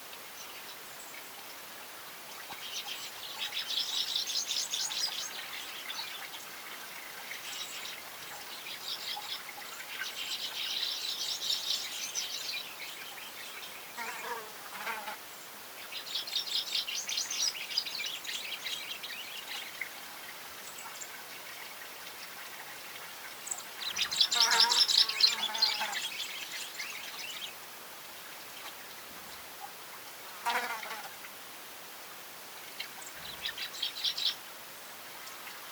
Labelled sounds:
Patagonian Yellow Finch (Sicalis lebruni)
- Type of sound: song